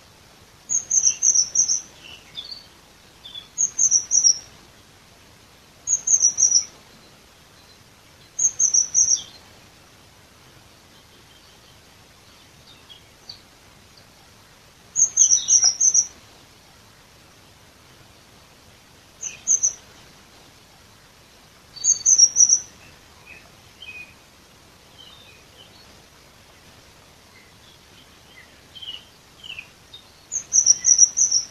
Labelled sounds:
Long-tailed Tit (Aegithalos caudatus)
- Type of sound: alarm call